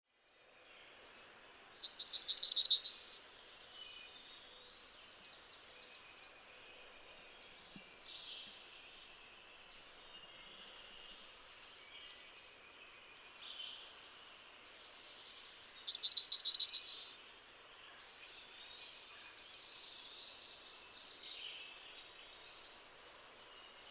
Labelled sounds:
Black-throated Blue Warbler (Setophaga caerulescens)
- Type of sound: song
- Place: Elsen's Hill, DuPage County, Illinois, United States
- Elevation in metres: 240
- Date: 2020-05-24 06:21